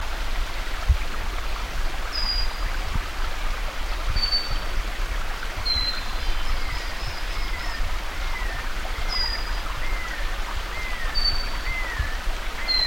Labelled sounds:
Pygmy Cupwing (Pnoepyga pusilla)
- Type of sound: song
- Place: Hunan province, Ba Da Gong Shan, China
- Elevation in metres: 1500
- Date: 2010-06-05